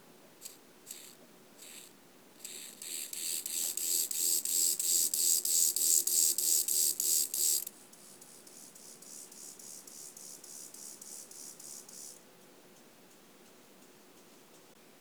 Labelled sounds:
Chorthippus mollis
- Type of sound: calling song